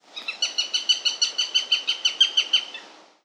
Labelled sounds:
Eurasian Sparrowhawk (Accipiter nisus)
- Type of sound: alarm call
- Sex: female
- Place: Baggböle, Umeå, Västerbottens län, Sweden
- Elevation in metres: 10
- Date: 2022-07-06 17:00
- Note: Breeding site in tall riverine mixed forest